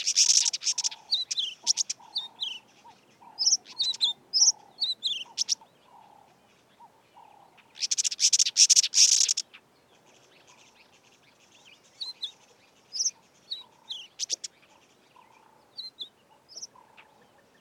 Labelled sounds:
Karoo Scrub Robin (Cercotrichas coryphoeus)
- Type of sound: song